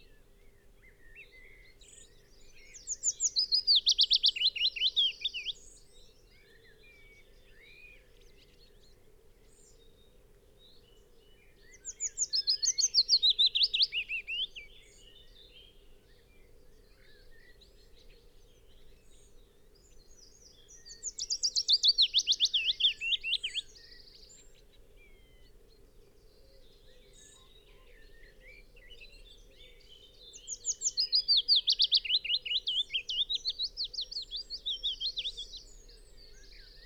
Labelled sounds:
Willow Warbler (Phylloscopus trochilus)
- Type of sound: song